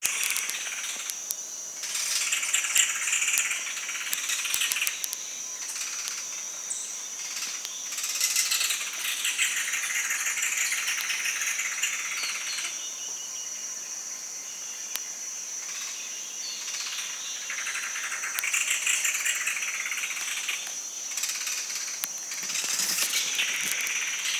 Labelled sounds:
White-headed Wood Hoopoe (Phoeniculus bollei)
- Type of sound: song
- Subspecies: jacksoni
- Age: adult
- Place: Kakamega Forest, Kakamega County, Kenya
- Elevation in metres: 1600
- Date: 2024-02-18 09:58
- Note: Small group singing in rain forest, about 10 metres above the ground. Recording amplified, noise below 150 kHz removed, and high pass filter applied using Audacity